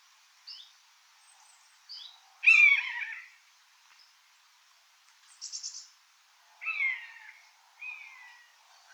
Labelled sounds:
Common Buzzard (Buteo buteo)
- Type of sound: call
- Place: Westbroek, De Bilt, Utrecht, Netherlands
- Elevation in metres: 0
- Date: 2017-09-20 13:14